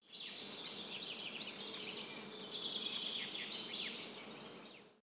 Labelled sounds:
Short-toed Treecreeper (Certhia brachydactyla)
- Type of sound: call
- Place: Bois des Fanges, Saint-Louis-et-Parahou, Aude, Occitanie, France
- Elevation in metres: 950
- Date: 2020-06-28 09:45
- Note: Stereo recording. Mics and recorder left unattended for 22 hours